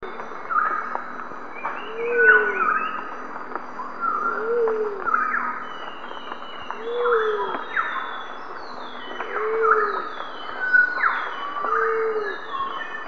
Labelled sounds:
Coroneted Fruit Dove (Ptilinopus coronulatus)